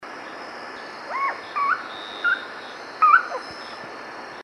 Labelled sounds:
Short-tailed Nighthawk (Lurocalis semitorquatus)
- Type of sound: call, song
- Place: Serra do Ouro, Estação Ecológica de Murici, Murici, Alagoas, Brazil
- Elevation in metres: 480
- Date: 2002-10-08 17:20
- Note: DCB 426-12